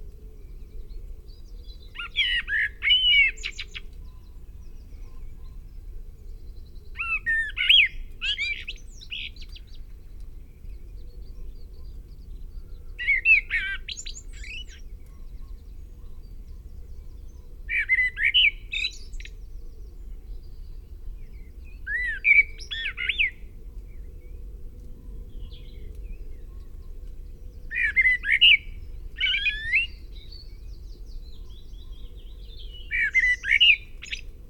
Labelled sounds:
Common Blackbird (Turdus merula)
- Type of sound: song